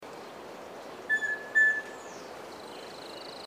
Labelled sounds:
Rufous-breasted Antthrush (Formicarius rufipectus)
- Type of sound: song
- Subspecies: thoracicus
- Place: Cock-of-the-Rock Lodge, San Pedro, Manu Rd, Cusco dept., Peru
- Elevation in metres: 1480
- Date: 2009-08-23 7:00